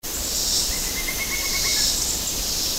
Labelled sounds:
Pileated Woodpecker (Dryocopus pileatus)
- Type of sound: call
- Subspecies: pileatus
- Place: Rankin Bottoms, White Pine, Tennessee, United States
- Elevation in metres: 100
- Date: 2010-07-21
- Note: distant unseen bird